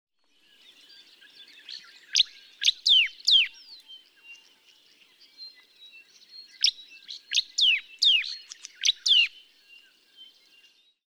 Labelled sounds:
Singing Cisticola (Cisticola cantans)
- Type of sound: call
- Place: Entrance road Nyika NP, Malawi
- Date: 2017-12-12 05:15